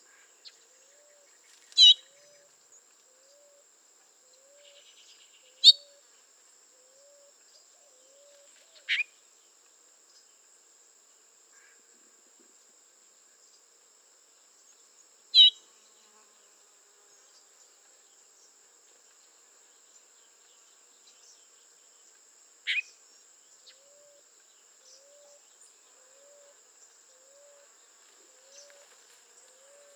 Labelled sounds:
Hooded Oriole (Icterus cucullatus)